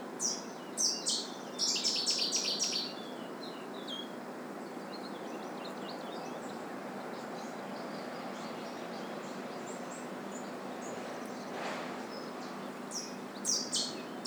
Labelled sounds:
Wood Warbler (Phylloscopus sibilatrix)
- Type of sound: call